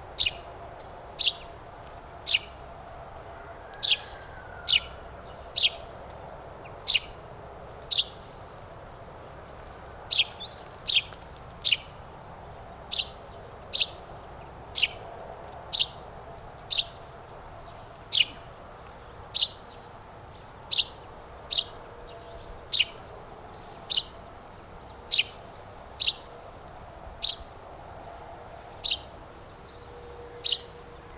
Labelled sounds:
Eurasian Tree Sparrow (Passer montanus)
- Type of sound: call